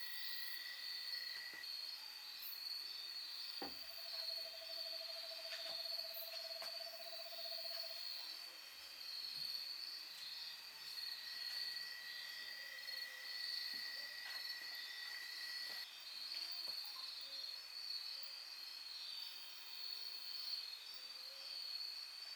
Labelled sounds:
Middle American Screech Owl (Megascops guatemalae)
- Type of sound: song